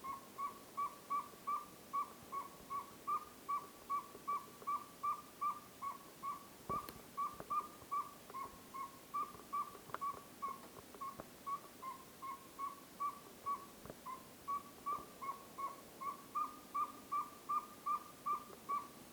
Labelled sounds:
Northern Saw-whet Owl (Aegolius acadicus)
- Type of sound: song